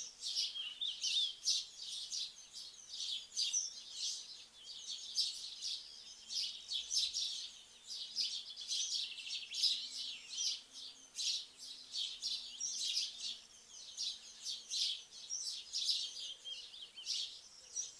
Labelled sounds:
House Sparrow (Passer domesticus)